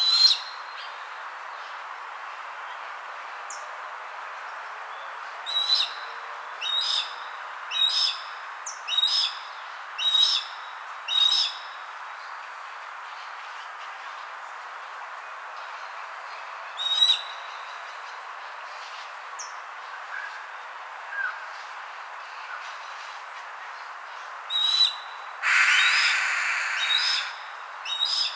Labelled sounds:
Harris's Hawk (Parabuteo unicinctus)
- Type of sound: call